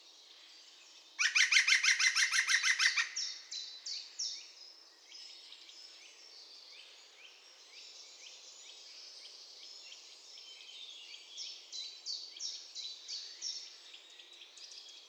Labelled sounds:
European Green Woodpecker (Picus viridis)
- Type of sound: song
- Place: Ville-d'Avray, Hauts-de-Seine, Île-de-France, France
- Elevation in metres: 120
- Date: 2020-04-04 07:00